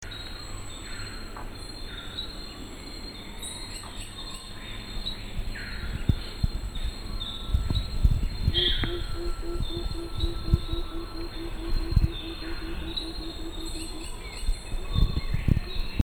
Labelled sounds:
Black-girdled Barbet (Capito dayi)
- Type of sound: song
- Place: Porto Velho, Rondônia, Brazil
- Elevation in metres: 110
- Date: 2011-10-22 07:00